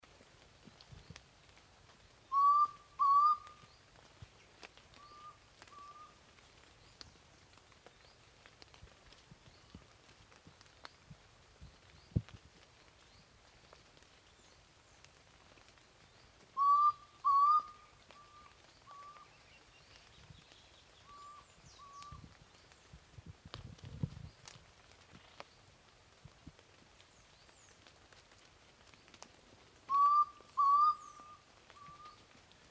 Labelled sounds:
White-throated Antpitta (Grallaria albigula)
- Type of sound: song
- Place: A 2 km al W de El Monolito, límite del PN Calilegua, Jujuy, Argentina
- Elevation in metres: 1700
- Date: 2016-10-19 08:00